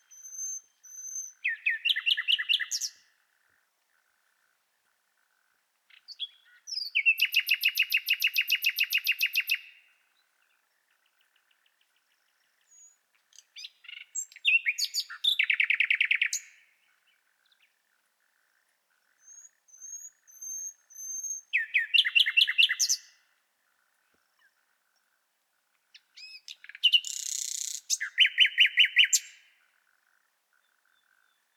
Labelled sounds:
Common Nightingale (Luscinia megarhynchos)
- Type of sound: song